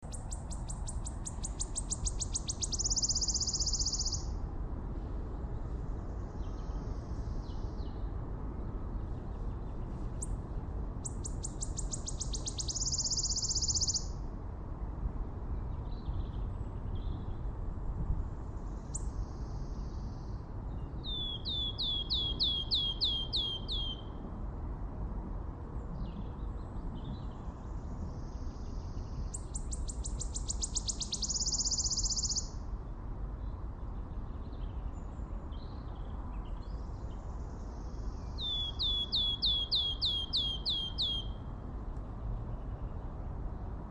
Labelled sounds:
Wood Warbler (Phylloscopus sibilatrix)
- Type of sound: call, song
- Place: Rhein-Neckar-Kreis (near Heidelberg), Karlsruhe, Baden-Württemberg, Germany
- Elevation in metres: 440
- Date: 2017-04-28 09:02